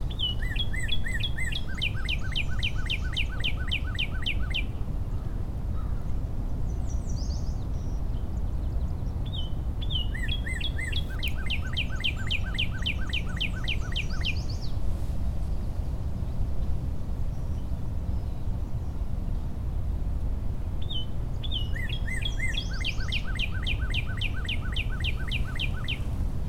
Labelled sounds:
Northern Cardinal (Cardinalis cardinalis)
- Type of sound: song
- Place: Hyland Lake Park Reserve - Recreation Area (near Bloomington), Hennepin County, Minnesota, United States
- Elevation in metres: 260
- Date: 2020-06-16 08:30